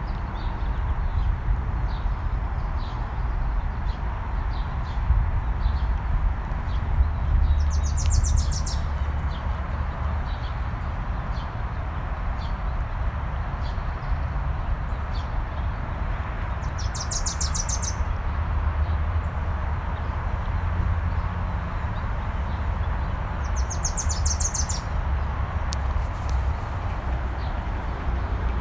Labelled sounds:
Wilson's Warbler (Cardellina pusilla)
- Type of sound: song